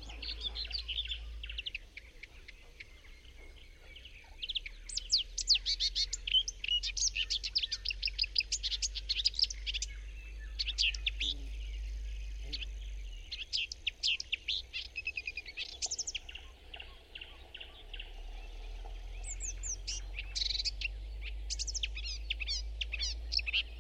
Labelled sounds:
Marsh Warbler (Acrocephalus palustris)
- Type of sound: song